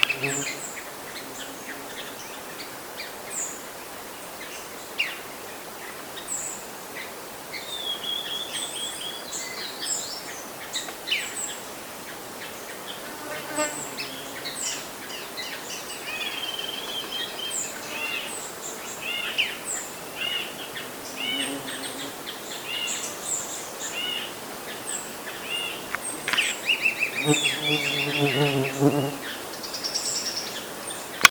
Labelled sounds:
Black-capped Piprites (Piprites pileata)